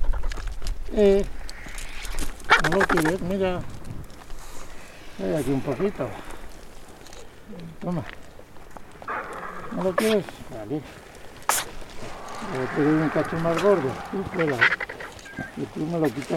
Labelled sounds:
Griffon Vulture (Gyps fulvus)
- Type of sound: call